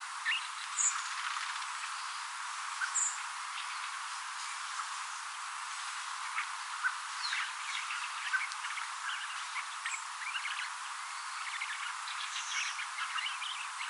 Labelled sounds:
Fieldfare (Turdus pilaris)
- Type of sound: call, song, subsong
- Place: Siebentischwald, Augsburg, Bavarian Swabia, Bavaria, Germany
- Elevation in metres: 500
- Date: 2014-10-25 10:00
- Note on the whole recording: 'flock of 70(?) birds' - -In in mixed forest---Tur. merula: 'pook and chook call'&'call -young bird'